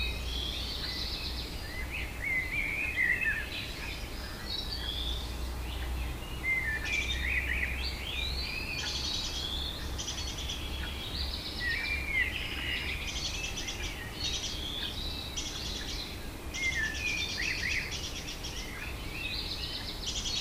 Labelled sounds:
Common Blackbird (Turdus merula)
- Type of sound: song